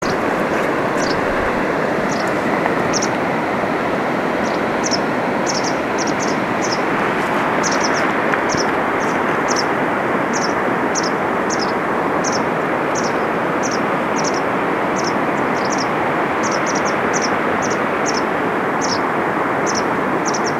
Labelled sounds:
White Wagtail (Motacilla alba)
- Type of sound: call
- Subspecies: ocularis
- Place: Momskiy Natsional'nyy Ulus, Sakha Republic, Russian Federation
- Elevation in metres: 750
- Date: 2021-06-23 07:00